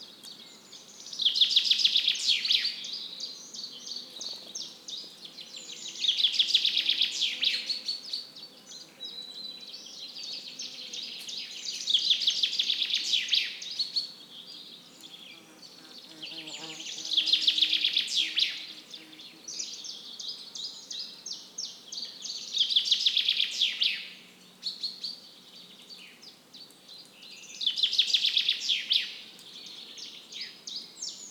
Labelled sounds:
Common Chaffinch (Fringilla coelebs)
- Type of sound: song